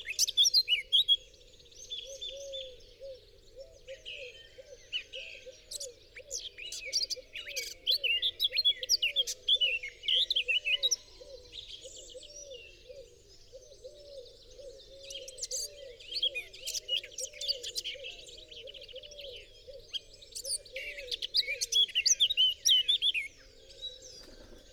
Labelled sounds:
Eurasian Blackcap (Sylvia atricapilla)
- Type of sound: song